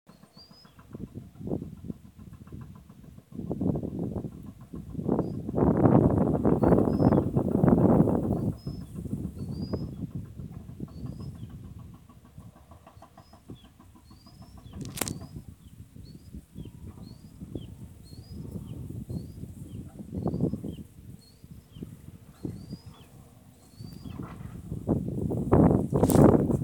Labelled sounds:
Bonelli's Eagle (Aquila fasciata)
- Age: juvenile
- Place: Islampur (near Ashta), Sangli, Maharashtra, India
- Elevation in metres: 40
- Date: 2017-04-04 16:30